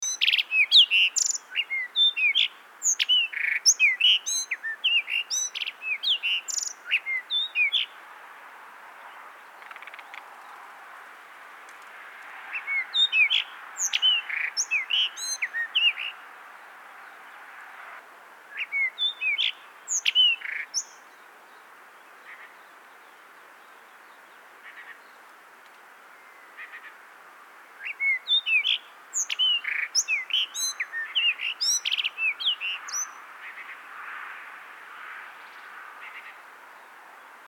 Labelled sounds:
Cape Rock Thrush (Monticola rupestris)
- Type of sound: begging call, song
- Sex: male
- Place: The Trail House (near Betty's Bay), Overberg District Municipality, Western Cape, South Africa
- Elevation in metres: 40
- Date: 2019-11-19 11:48